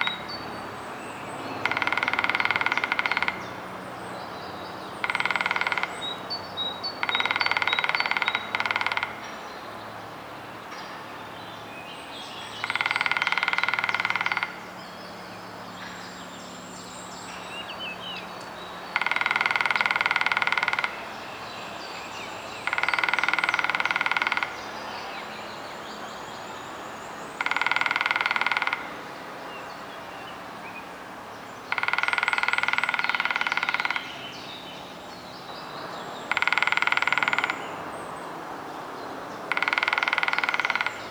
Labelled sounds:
Lesser Spotted Woodpecker (Dryobates minor)